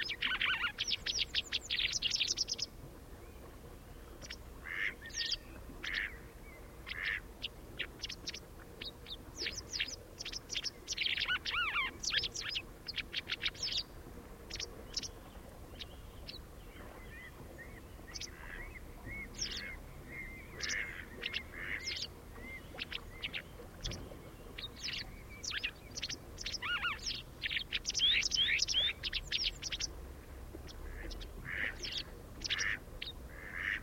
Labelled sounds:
White Wagtail (Motacilla alba)
- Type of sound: song